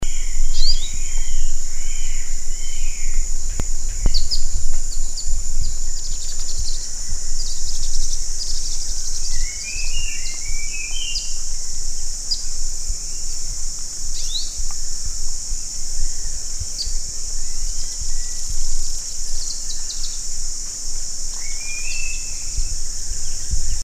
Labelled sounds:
Olive-backed Sunbird (Cinnyris jugularis)
- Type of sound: call, song
- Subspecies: plateni
- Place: Togian: hills near Wakai, Indonesia
- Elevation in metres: 80
- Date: 2011-06-21 16:30